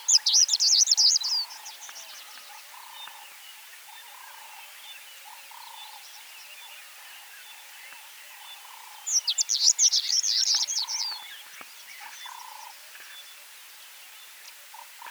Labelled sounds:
Foxy Lark (Calendulauda alopex)
- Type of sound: high flight display